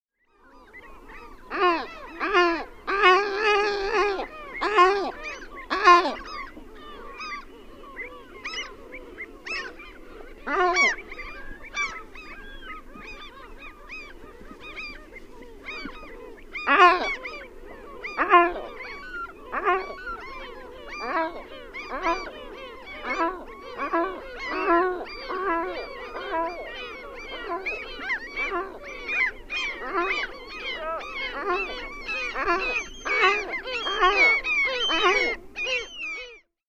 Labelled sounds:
Pallas's Gull (Ichthyaetus ichthyaetus)
- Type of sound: call
- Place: Maishukur, Kazakhstan
- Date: 2023-05-28 11:00